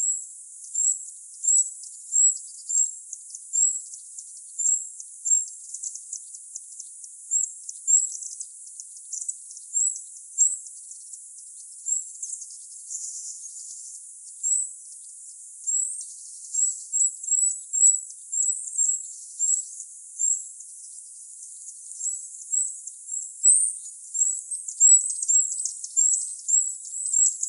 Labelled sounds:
Goldcrest (Regulus regulus)